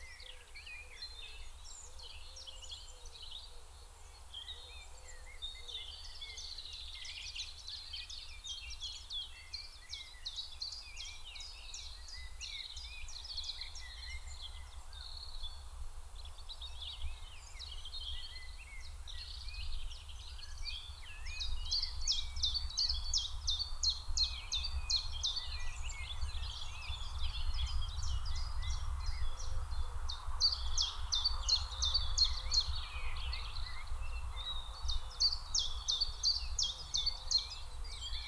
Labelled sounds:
Common Chiffchaff (Phylloscopus collybita)
- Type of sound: song